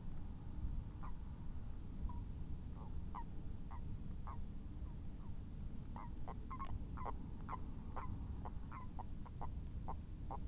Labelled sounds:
Common Toad (Bufo bufo)
- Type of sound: advertisement call